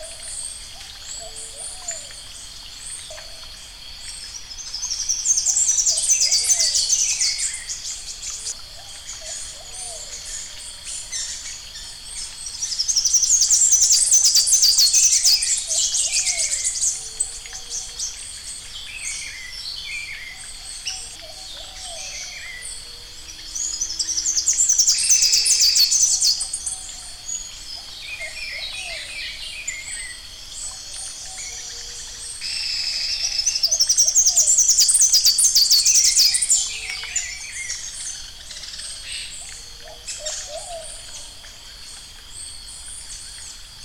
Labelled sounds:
Three-striped Warbler (Basileuterus tristriatus)
- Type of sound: song